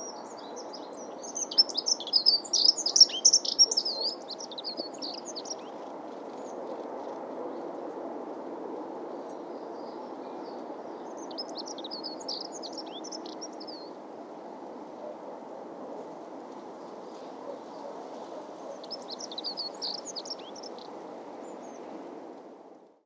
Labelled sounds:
Dunnock (Prunella modularis)
- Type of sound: song